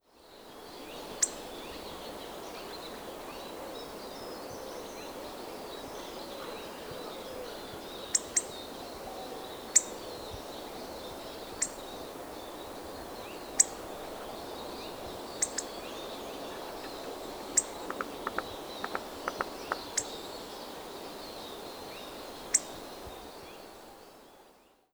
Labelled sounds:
Hawfinch (Coccothraustes coccothraustes)
- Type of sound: call
- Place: Sobrarbe (near Javierre), Huesca, Aragón, Spain
- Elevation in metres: 1200
- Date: 2024-02-02 8:40
- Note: Calling from a Populus sp